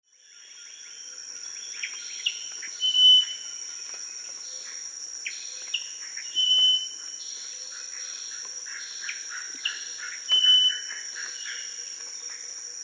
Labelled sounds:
Blackcap Illadopsis (Illadopsis cleaveri)
- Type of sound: song
- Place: Ankasa NR, Ghana
- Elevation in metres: 100
- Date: 2017-11-08 07:16